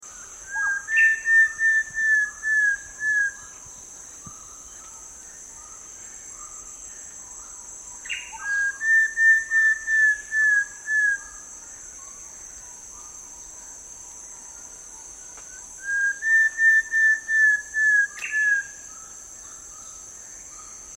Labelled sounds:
Streak-chested Antpitta (Hylopezus perspicillatus)
- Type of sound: call
- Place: Cana, Darien Province, Panama
- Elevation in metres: 500
- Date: 2009-06-29 11:00